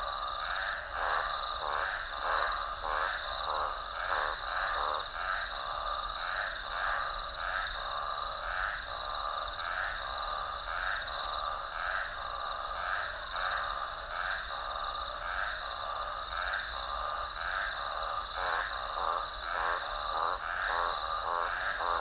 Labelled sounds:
Garman's Toad (Sclerophrys garmani)
- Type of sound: advertisement call